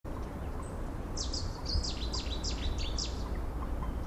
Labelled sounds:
Cetti's Warbler (Cettia cetti)
- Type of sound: song
- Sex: male
- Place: parque del alamillo, sevilla, andalucía, Spain
- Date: 2014-11-18
- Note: An urban park with natural vegetation and two lakes. Un gran parque periurbano con vegetación autóptona y dos estanques, uno mayor y otro más pequeño